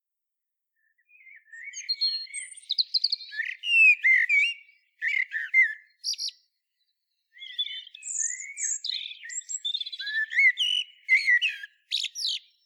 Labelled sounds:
Common Blackbird (Turdus merula)
- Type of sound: song
- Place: Ratingen-Lintorf, Mettmann, Nordrhein-Westfalen, Germany
- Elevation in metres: 40
- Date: 2017-04-14 05:29